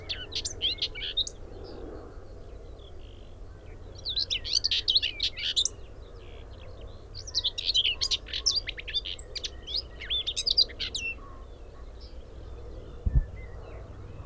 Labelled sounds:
Common Whitethroat (Curruca communis)
- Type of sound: song
- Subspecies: communis
- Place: Ryedale District (near West Lutton), North Yorkshire, England, United Kingdom
- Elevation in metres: 100
- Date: 2018-05-01 05:30